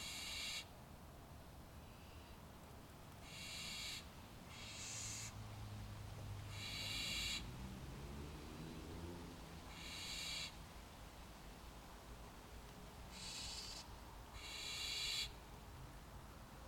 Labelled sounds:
Western Barn Owl (Tyto alba)